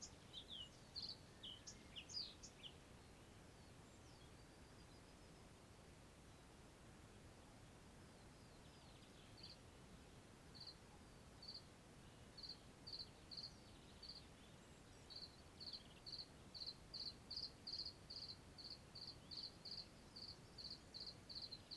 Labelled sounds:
Bluethroat (Luscinia svecica)
- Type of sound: song